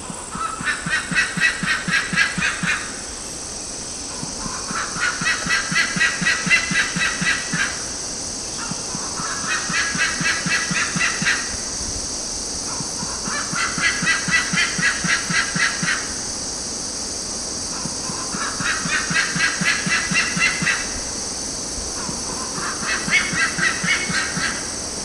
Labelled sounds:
Invisible Rail (Habroptila wallacii)
- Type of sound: song